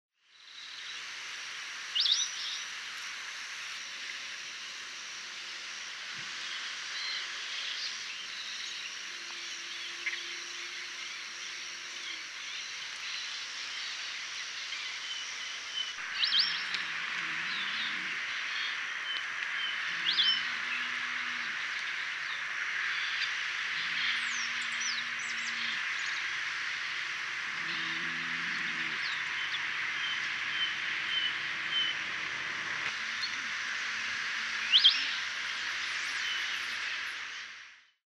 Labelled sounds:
Chilean Tinamou (Nothoprocta perdicaria)
- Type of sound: call
- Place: Vilches area, VII Región, Chile
- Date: 2018-11-30 17:00